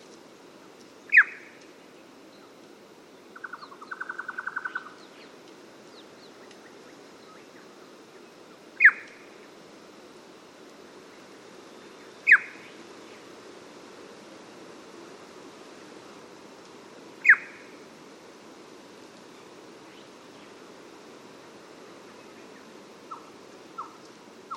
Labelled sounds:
Yellow-throated Honeyeater (Nesoptilotis flavicollis)
- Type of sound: Call